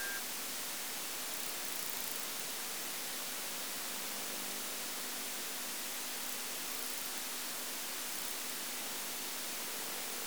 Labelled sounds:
Italian Ornate Bush-cricket (Metaplastes pulchripennis)
- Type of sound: calling song